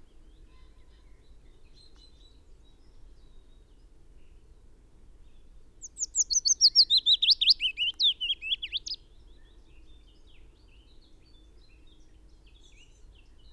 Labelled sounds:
Willow Warbler (Phylloscopus trochilus)
- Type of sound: song